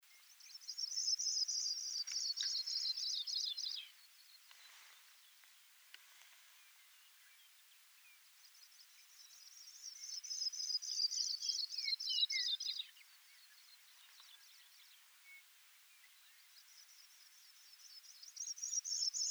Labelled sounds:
Sprague's Pipit (Anthus spragueii)
- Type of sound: flight song
- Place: Grasslands National Park of Canada (near Val Marie), Division No. 4, Saskatchewan, Canada
- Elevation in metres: 800
- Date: 2014-06-07 07:52
- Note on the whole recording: first recording of individual No 3; probably a different individual from the prior recording (regarded as including Nos 1 and 2), the background bird here probably one of those flight song high over a ridge, coming and going, louder songs well into the recording